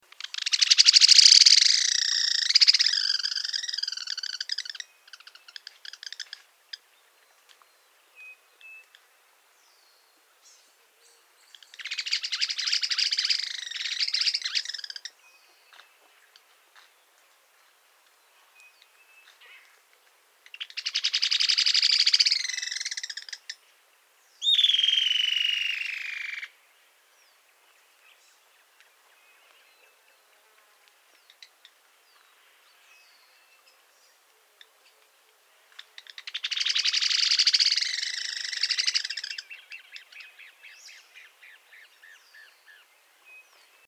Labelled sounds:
Necklaced Spinetail (Synallaxis stictothorax)
- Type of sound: song
- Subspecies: maculata
- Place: Quebrada Frejolillo, Lambayeque, Peru
- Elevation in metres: 20
- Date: 2010-01-10 08:00